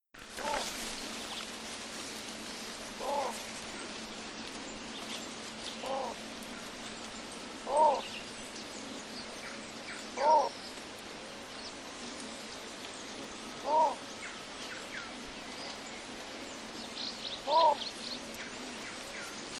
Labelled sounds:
Least Bittern (Ixobrychus exilis)
- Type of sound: call
- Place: Estrada da Fazenda, Ubatuba, São Paulo, Brazil
- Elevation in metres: 10
- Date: 2016-10-09 10:51
- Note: Ave vocalizando de dentro do brejo , numa área de restinga úmida e pantanosa , com uma encosta ao fundo e um rio à frente . No trabalho de tentar fazer o registro fotográfico da espécie , foram 7 visitas ao mesmo local , porém sem sucesso em nenhuma delas . E Não haviam outros registros desta espécie no município , portanto este é o primeiro . Em dias de sol (como na data da gravação) a ave se mostrou mais ativa vocalmente , se aproximando da fonte do som , porém sem se mostrar